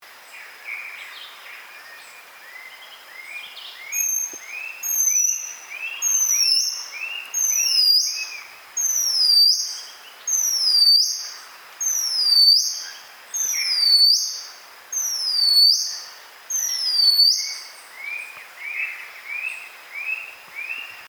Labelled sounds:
Brazilian Laniisoma (Laniisoma elegans)
- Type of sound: song
- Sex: male
- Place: Green Trail, Reserva Ecológica de Guapiaçu, RJ, Brazil
- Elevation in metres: 170
- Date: 2017-10-20 07:30
- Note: From mid-story of mature Atlantic forest, about 40ft away. This individual has been in this exact location for about two weeks now so appears to be setting up a territory, but no female or any other singing males have been detected